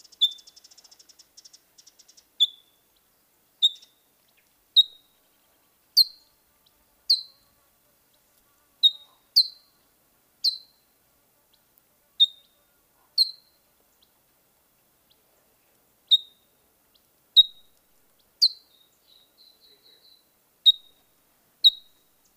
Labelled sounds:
Abert's Towhee (Melozone aberti)
- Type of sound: call